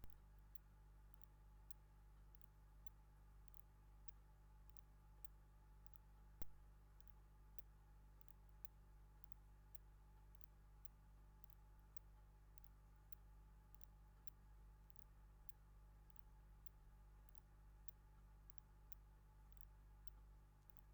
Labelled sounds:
Brunner's Plump Bush-cricket (Isophya brunneri)
- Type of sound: calling song